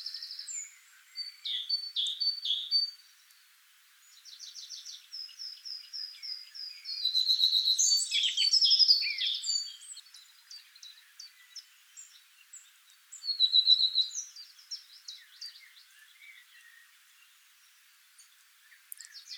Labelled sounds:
Common Redstart (Phoenicurus phoenicurus)
- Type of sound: song